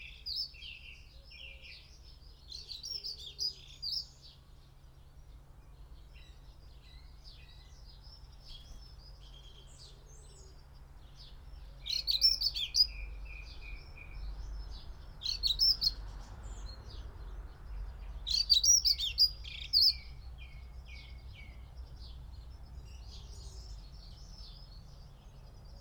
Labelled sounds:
Dunnock (Prunella modularis)
- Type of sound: song